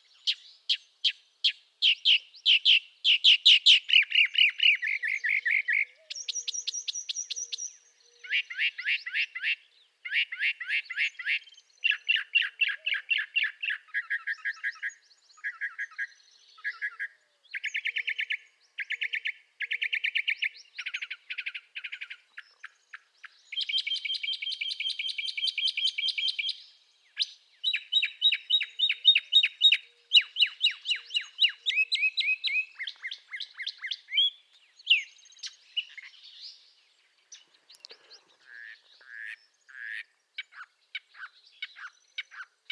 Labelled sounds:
Northern Mockingbird (Mimus polyglottos)